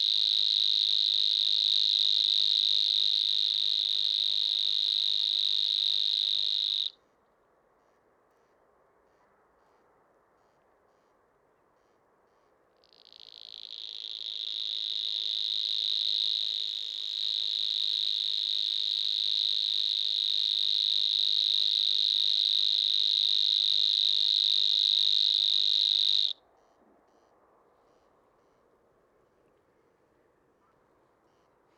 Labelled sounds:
Savi's Warbler (Locustella luscinioides)
- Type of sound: song